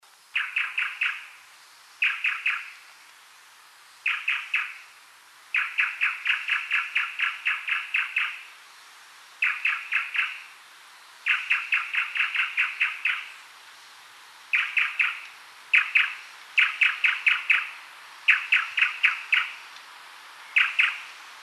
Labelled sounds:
Blue-backed Manakin (Chiroxiphia pareola)
- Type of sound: call
- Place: Estação Ecológica de Murici, Murici, Alagoas, Brazil
- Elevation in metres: 550
- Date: 2017-10-28 7:30